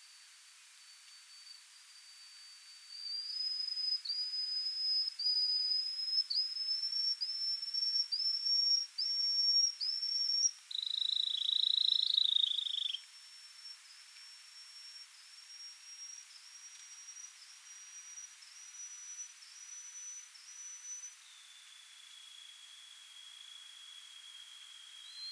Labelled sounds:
Yellow-bellied Bush Warbler (Horornis acanthizoides)